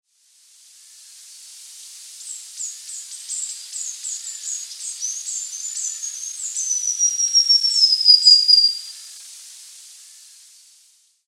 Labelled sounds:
White-rimmed Warbler (Myiothlypis leucoblephara)
- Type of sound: song
- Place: PN Iguazu, Ruta vieja km 2, Misiones, Argentina
- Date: 1994-03-17